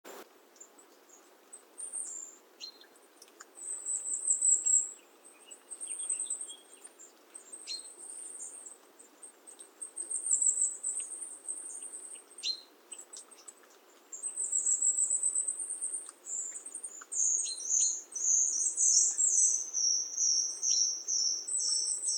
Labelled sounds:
Common Firecrest (Regulus ignicapilla)
- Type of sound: begging call, call
- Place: Augsburg, Siebentischwald, east of past Behringer Hof, Germany
- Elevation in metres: 500
- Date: 2017-07-23 07:00